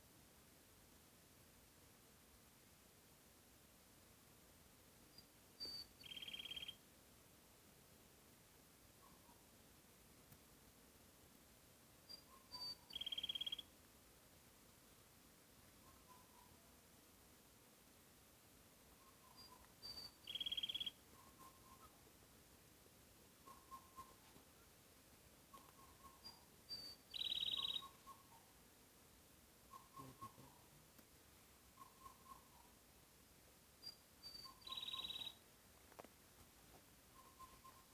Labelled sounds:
Brown Emutail (Bradypterus brunneus)
- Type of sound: song
- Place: Vorondolo, Vatovavy-Fitovinany, Fianarantsoa Province, Madagascar
- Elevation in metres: 1200
- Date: 2018-10-27 10:18
- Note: Singing from ground level in dense foliage